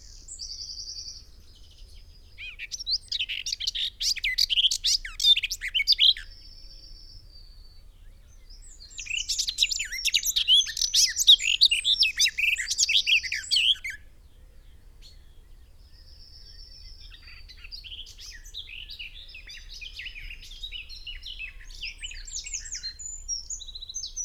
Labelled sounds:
Garden Warbler (Sylvia borin)
- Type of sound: song